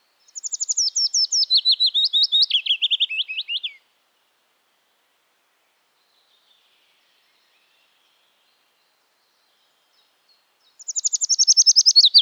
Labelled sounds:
Willow Warbler (Phylloscopus trochilus)
- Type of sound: song